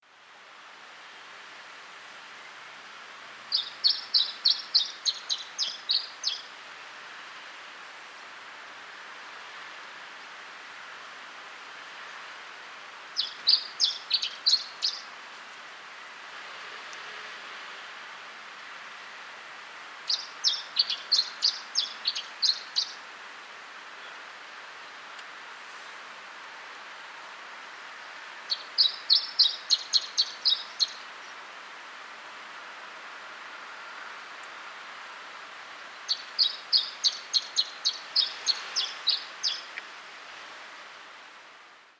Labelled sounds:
Canary Islands Chiffchaff (Phylloscopus canariensis)
- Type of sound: song
- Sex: male
- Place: Playa del Cura, near Puerto Rico and Tauro, Gran Canaria, Canary Islands, Spain
- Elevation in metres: 10
- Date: 2014-09-02 11:00